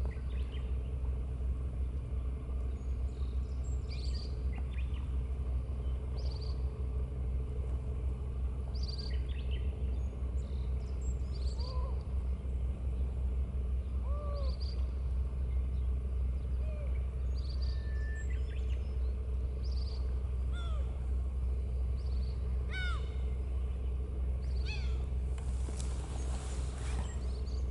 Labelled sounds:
Ashy Minivet (Pericrocotus divaricatus)
- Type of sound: call